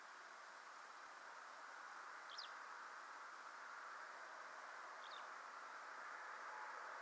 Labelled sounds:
Eurasian Skylark (Alauda arvensis)
- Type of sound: flight call
- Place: Coulaines, Sarthe, Pays de la Loire, France
- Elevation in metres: 50
- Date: 2020-10-12 05:00